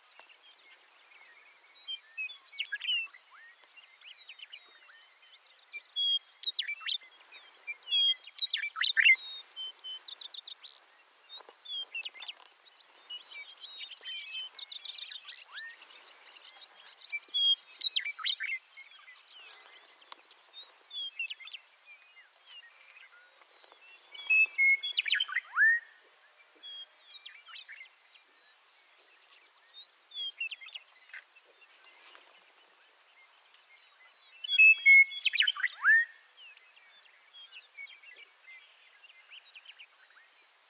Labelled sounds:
Western Meadowlark (Sturnella neglecta)
- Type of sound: song